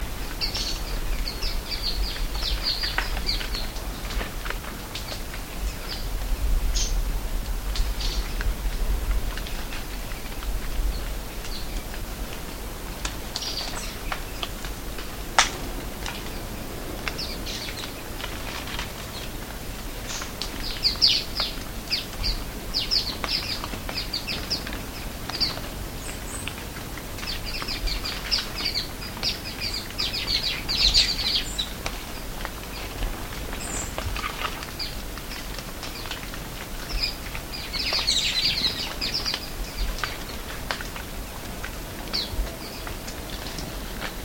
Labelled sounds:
Christmas White-eye (Zosterops natalis)
- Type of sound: call
- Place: Christmas Island, Australia
- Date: 1999-05-13
- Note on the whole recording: Previously published on AVoCet as AV5741. Certainty: 100%. ID determined by: seen. GPS: Estimate from GoogleEarth